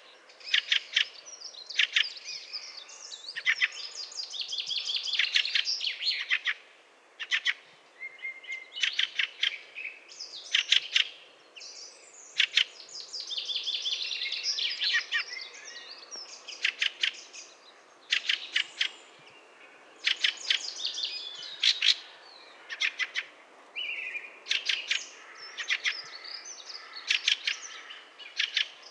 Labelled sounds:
Fieldfare (Turdus pilaris)
- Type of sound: song